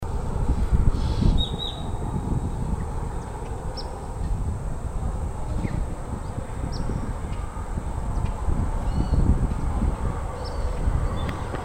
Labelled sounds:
Black Phoebe (Sayornis nigricans)
- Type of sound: call
- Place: Rancho Bella Vista, Lago de Yojoa, Santa Cruz de Yojoa, Cortés, Honduras
- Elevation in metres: 650
- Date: 2016-02-05 01:30